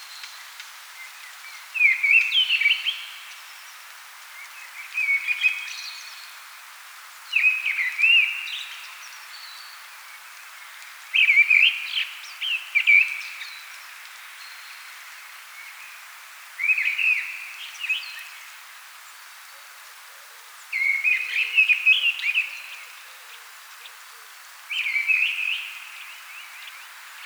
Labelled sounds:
Mistle Thrush (Turdus viscivorus)
- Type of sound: song